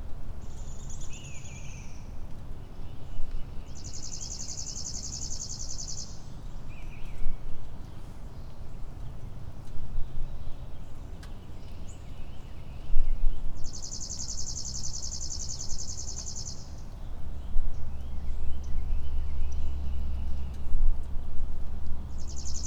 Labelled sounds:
Chipping Sparrow (Spizella passerina)
- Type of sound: song